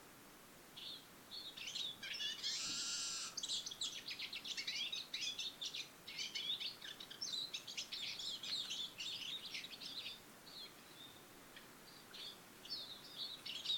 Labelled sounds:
Eurasian Siskin (Spinus spinus)
- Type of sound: call, song
- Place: Biebrza NP, Gmina Goniądz, Powiat moniecki, podlaskie, Poland
- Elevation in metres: 110
- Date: 2020-01-16 13:00